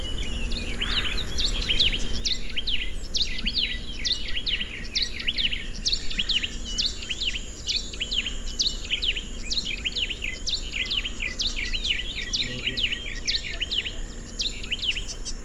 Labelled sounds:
Chubb's Cisticola (Cisticola chubbi)
- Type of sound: song
- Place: Rwampara (near Mbarara), Mbarara, Western Region, Uganda
- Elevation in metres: 1400
- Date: 2020-03-02 12:00